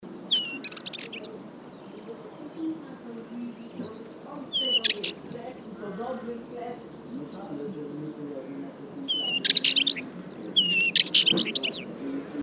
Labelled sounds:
Northern Wheatear (Oenanthe oenanthe)
- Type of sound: song
- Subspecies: oenanthe
- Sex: male
- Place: Ozorków, Polska, Poland
- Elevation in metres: 150
- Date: 2010-04-04 11:00
- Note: single male same as XC136651 and XC136652 and XC136653, singing from top of brick stack and roof. Next motive